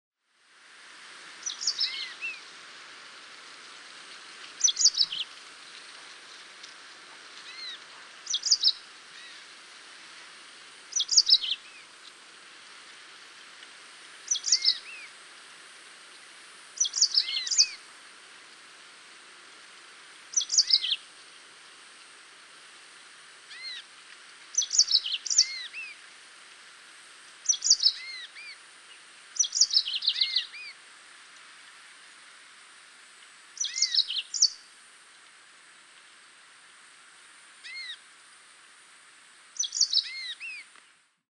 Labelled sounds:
Yellow-fronted Canary (Crithagra mozambica)
- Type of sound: song
- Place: Kiang West, Lower River, Gambia
- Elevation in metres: 40
- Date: 2018-06-20 16:45
- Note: Quite some noise by strong afternoon winds